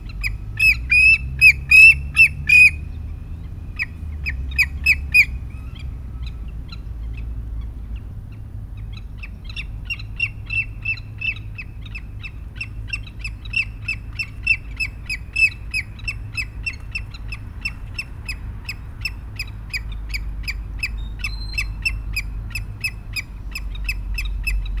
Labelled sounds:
Willet (Tringa semipalmata)
- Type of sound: call, song
- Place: Costa del Este, near Panama City, Panama
- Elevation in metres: 0
- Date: 2017-11-03 08:02
- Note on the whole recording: Three Willets foraging and singing in mudflats. Recording was edited and noise-reduced to minimize traffic noise and then normalized to -3 dB